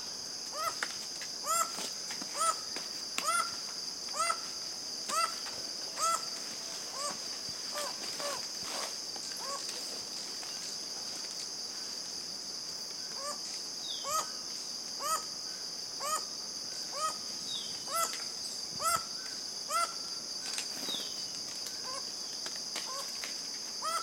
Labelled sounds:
Chestnut-tipped Toucanet (Aulacorhynchus derbianus)
- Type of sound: song